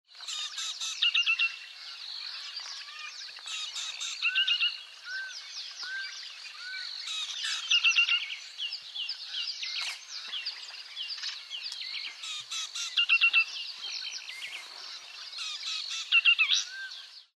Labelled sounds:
Rattling Cisticola (Cisticola chiniana)
- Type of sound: song
- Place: Pretoriuskop area, Kruger National Park, Mpumalanga, South Africa
- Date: 2013-02-14 06:00